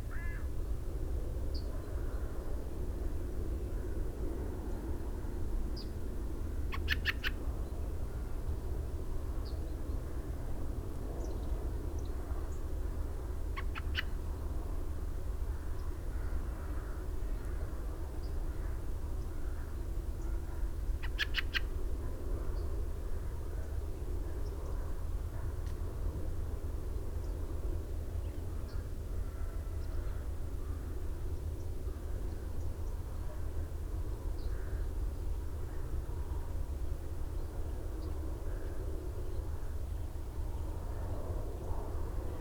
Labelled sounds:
Fieldfare (Turdus pilaris)
- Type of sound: call